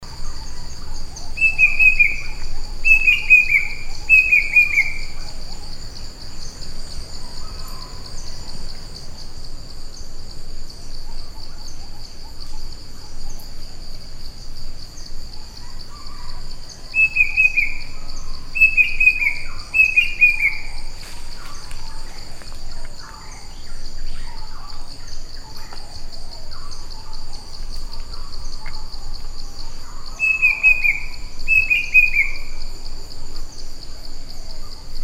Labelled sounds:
Banded Bay Cuckoo (Cacomantis sonneratii)
- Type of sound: song
- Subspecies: sonneratii
- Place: Seima Biodiversity Conservation Area - ONP Trail, Cambodia
- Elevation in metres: 130
- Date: 2012-03-19 17:00